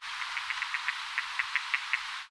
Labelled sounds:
Red-crested Cotinga (Ampelion rubrocristatus)
- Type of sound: call
- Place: Bosque Unchog, Huánuco, Peru
- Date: 2008-07-29 08:15
- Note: ID certainty 100%. (Archiv. tape 533 side A track 116 seq. A)